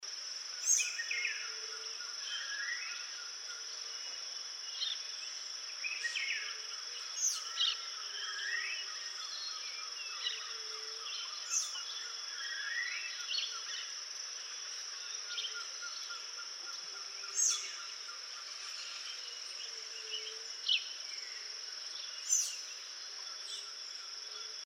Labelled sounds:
Yellow-winged Tanager (Thraupis abbas)
- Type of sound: call
- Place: Paval, Chiapas, Mexico
- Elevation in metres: 500
- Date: 2015-03-29 07:52